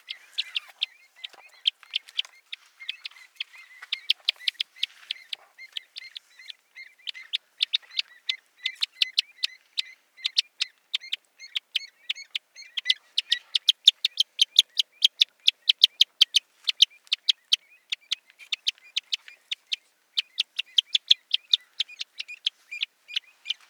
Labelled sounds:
Pied Avocet (Recurvirostra avosetta)
- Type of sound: call
- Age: juvenile
- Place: Hyères, Var, Provence-Alpes-Côte d'Azur, France
- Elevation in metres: 0
- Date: 2017-06-23 09:00